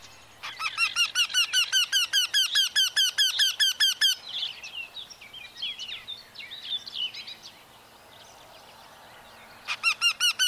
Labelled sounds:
Eurasian Wryneck (Jynx torquilla)
- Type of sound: song
- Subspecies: torquilla
- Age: adult
- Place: Szob, Pest County, Hungary
- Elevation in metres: 150
- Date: 2021-04-30 09:00
- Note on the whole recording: Bird (sex not known as both M and F sing and are not dimorphic plumage-wise). Bird sang from snag above nest hole in old, broken apple tree. Recording not edited in any way